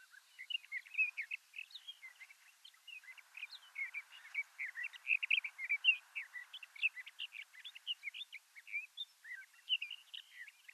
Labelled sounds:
Sage Thrasher (Oreoscoptes montanus)
- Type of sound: song